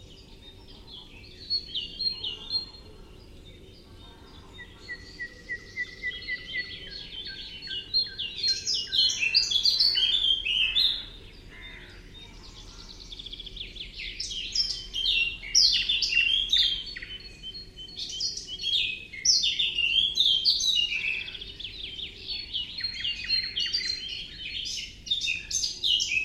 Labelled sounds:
Eurasian Blackcap (Sylvia atricapilla)
- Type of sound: song